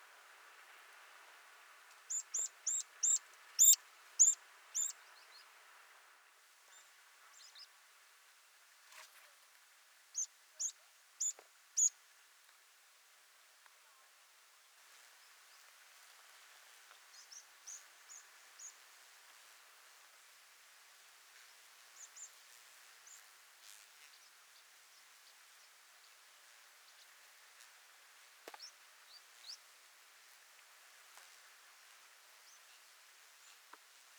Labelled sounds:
European Rock Pipit (Anthus petrosus)
- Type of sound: alarm call, call, flight call
- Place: Armorique Natural Regional Park (near Ouessant), Finistère, Bretagne, France
- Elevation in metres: 30
- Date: 2018-10-29 09:00